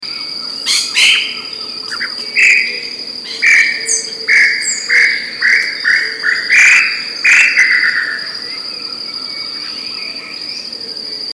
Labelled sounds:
Tataupa Tinamou (Crypturellus tataupa)
- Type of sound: call
- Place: Campo Mourão, Parana, Brazil
- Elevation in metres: 600
- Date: 2012-10-10 7:20